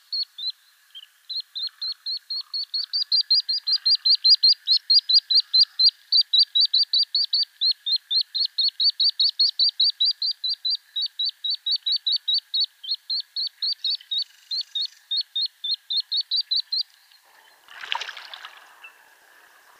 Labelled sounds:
Pied-billed Grebe (Podilymbus podiceps)